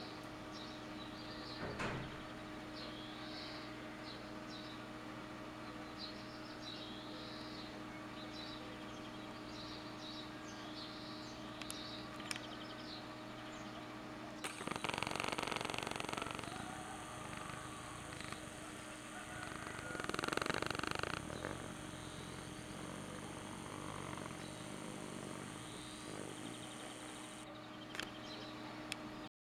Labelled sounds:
Black Redstart (Phoenicurus ochruros)
- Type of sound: song